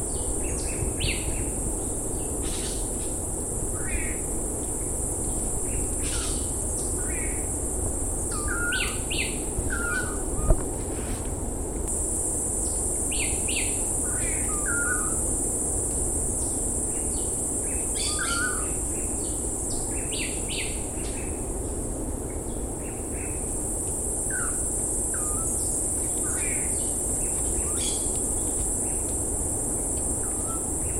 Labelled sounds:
Lance-tailed Manakin (Chiroxiphia lanceolata)
- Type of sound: song